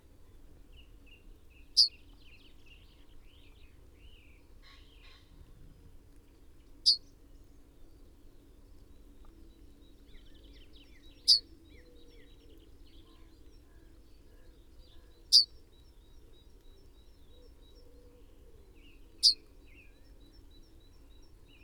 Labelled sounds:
Yellowhammer (Emberiza citrinella)
- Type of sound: call